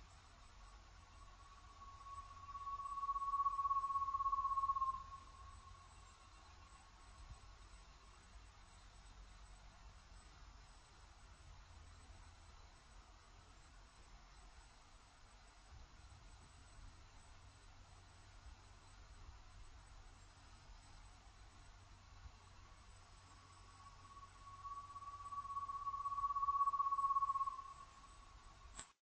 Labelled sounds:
Buff-fronted Owl (Aegolius harrisii)
- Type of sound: call